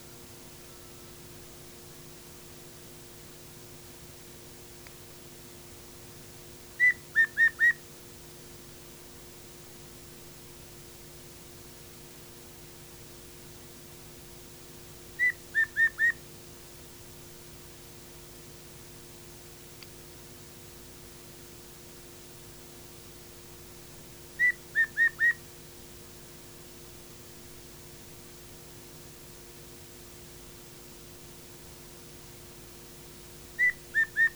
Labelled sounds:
Bay Antpitta (Grallaria capitalis)
- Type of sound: song